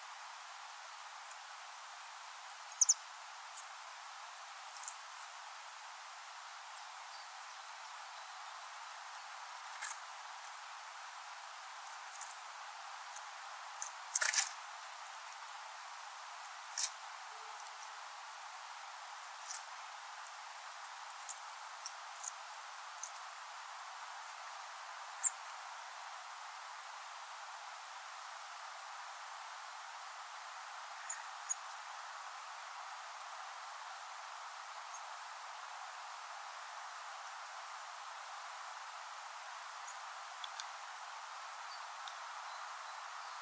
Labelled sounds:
Eurasian Nuthatch (Sitta europaea)
- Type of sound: song